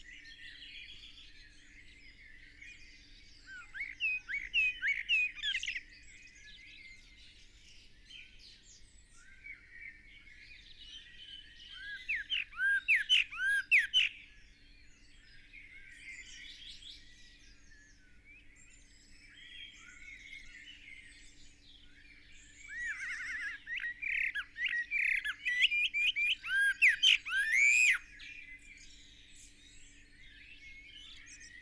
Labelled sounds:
Common Blackbird (Turdus merula)
- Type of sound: song